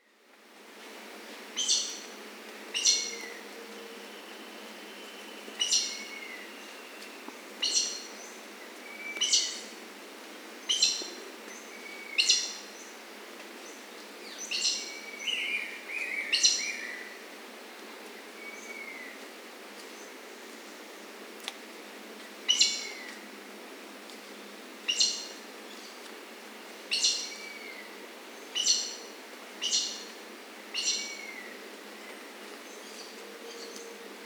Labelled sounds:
Black-necked Aracari (Pteroglossus aracari)
- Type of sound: song
- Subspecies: aracari
- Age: adult
- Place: Parauapebas, Pará, Brazil
- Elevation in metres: 240
- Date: 2022-06-26 07:22